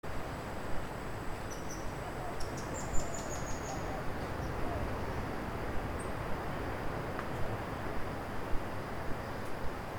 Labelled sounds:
Blue-throated Sapphire (Chlorestes eliciae)
- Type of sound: call
- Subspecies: eliciae
- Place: Sámara, Provincia de Guanacaste, Costa Rica
- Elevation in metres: 10
- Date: 2017-01-19 07:30